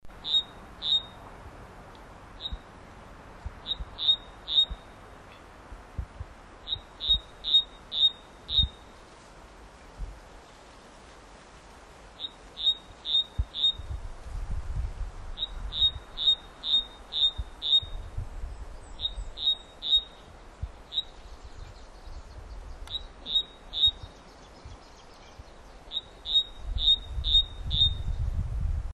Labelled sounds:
Benguet Bush Warbler (Locustella seebohmi)
- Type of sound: song
- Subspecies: seebohmi
- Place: Mount Polis, Luzon, Philippines
- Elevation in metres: 1700
- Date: 2007-03-16 10:00
- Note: aka Benguet Bush-Warbler